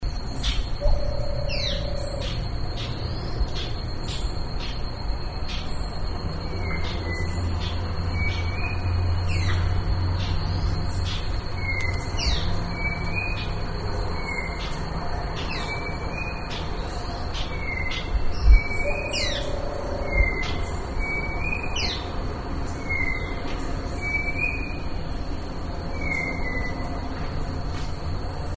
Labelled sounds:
Yellow-backed Oriole (Icterus chrysater)
- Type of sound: song
- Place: Laguna de Pedro Palo, Cundinamarca, Colombia
- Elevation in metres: 2000
- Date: 2009-01-12 08:00